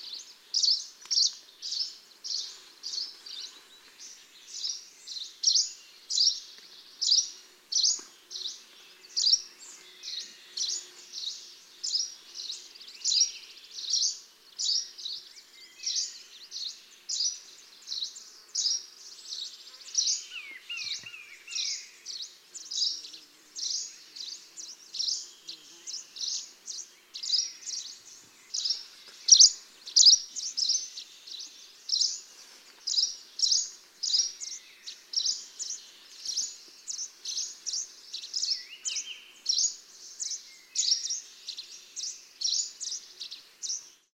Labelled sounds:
Greenish Warbler (Phylloscopus trochiloides)
- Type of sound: call